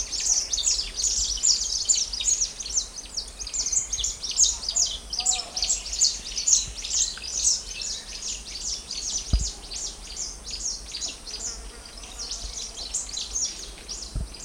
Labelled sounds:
Chinese Leaf Warbler (Phylloscopus yunnanensis)
- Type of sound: song